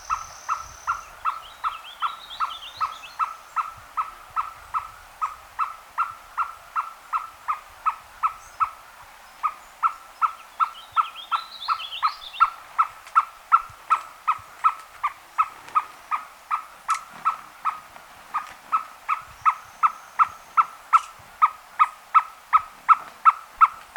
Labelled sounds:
Blackish Tapaculo (Scytalopus latrans)
- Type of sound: song